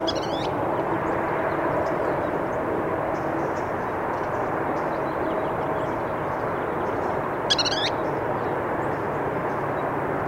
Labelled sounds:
Thick-billed Kingbird (Tyrannus crassirostris)
- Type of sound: call
- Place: Horsethief Canyon Park, San Dimas, Los Angeles County, California, United States
- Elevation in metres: 340
- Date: 2017-02-20 09:44
- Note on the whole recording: Recorded in a suburban park near a major highway (210). Rare bird in this area and recorded for documentation. Equipment: Sony PCM-M10 recorder, Sennheiser ME62 microphone, and a Telinga 22 inch parabolic dish. Edits to the file: trimmed